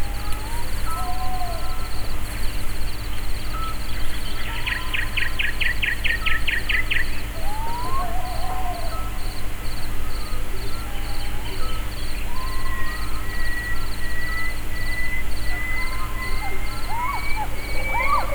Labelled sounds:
Eurasian Scops Owl (Otus scops)